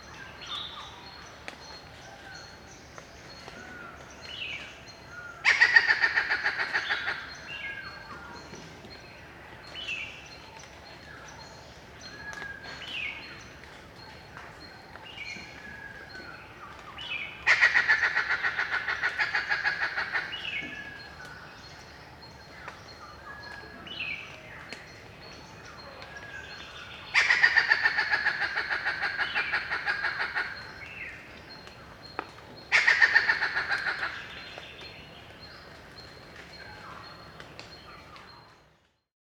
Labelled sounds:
Stork-billed Kingfisher (Pelargopsis capensis)
- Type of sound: call